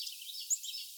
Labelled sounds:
Myrtle Warbler (Setophaga coronata)
- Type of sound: flight call
- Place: Sandy Hook, Monmouth Co., NJ, United States
- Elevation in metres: 0
- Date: 2022-03-25 08:30